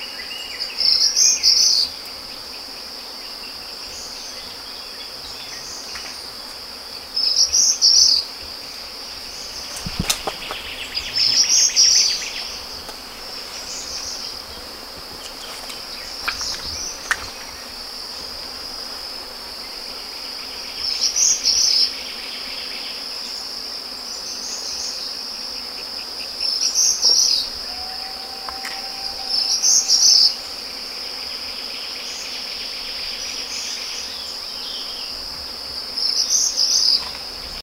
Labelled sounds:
Mountain Robin-Chat (Cossypha isabellae)
- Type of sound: song